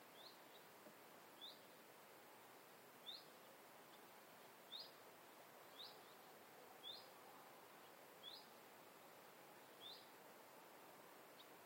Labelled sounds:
Common Chiffchaff (Phylloscopus collybita)
- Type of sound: call
- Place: Bobingen / Schwettinger -in Bayern, Germany
- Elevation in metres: 516
- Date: 2019-09-04